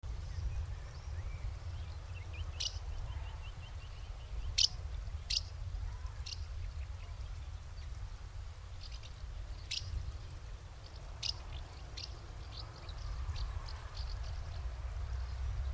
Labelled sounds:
Common House Martin (Delichon urbicum)
- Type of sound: flight call
- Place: almonaster la real, huelva, andalucía, Spain
- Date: 2017-05-02
- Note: Grabado en un pueblo serrano entre bosques